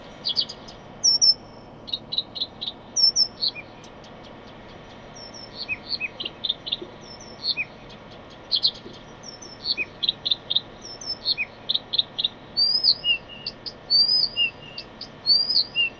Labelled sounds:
Blyth's Reed Warbler (Acrocephalus dumetorum)
- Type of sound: song
- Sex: male
- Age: adult
- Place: Bällstaån, Jakobsberg, Järfälla Municipality, Stockholms län, Sweden
- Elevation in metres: 20
- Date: 2022-06-16 00:25